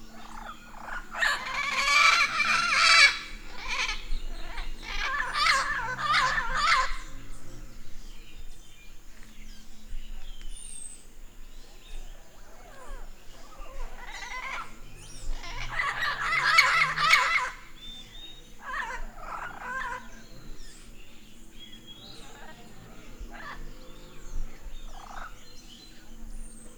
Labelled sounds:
Yellow-crowned Amazon (Amazona ochrocephala)
- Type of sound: song